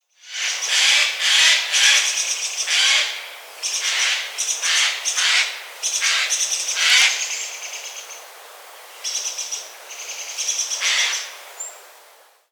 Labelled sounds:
Eurasian Jay (Garrulus glandarius)
- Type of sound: alarm call
- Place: Tromsdalen, Verdal, Nord-Trøndelag, Norway
- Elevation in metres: 260
- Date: 2015-06-09 17:30